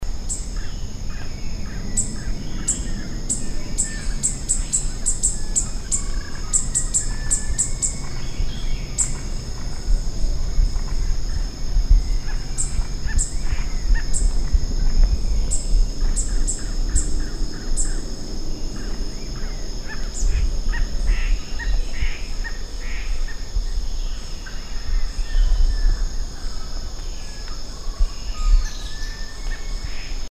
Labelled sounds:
Purple Honeycreeper (Cyanerpes caeruleus)
- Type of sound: call
- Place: Serra do Navio, AP, Brazil
- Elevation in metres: 140
- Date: 2007-11-18 07:00
- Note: a male